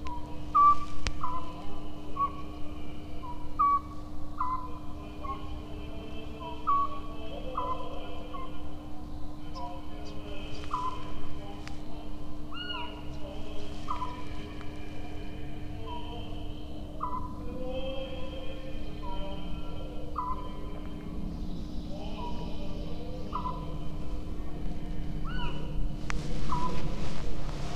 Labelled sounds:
Cyprus Scops Owl (Otus cyprius)
- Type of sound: song